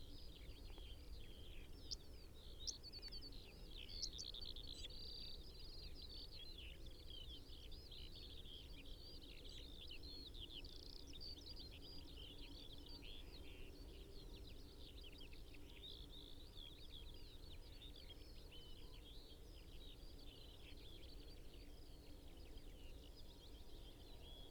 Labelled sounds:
Corn Bunting (Emberiza calandra)
- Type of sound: call
- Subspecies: calandra
- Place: Ryedale District, (near Helperthorpe), North Yorkshire, England, United Kingdom
- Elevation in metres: 90
- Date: 2020-06-01 07:42